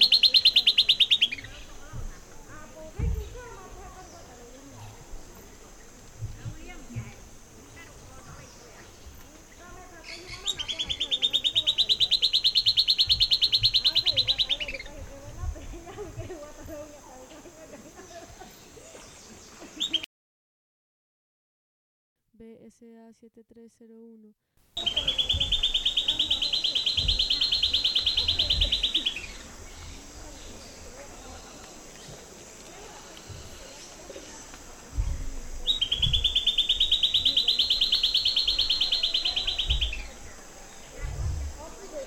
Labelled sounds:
Silvered Antbird (Sclateria naevia)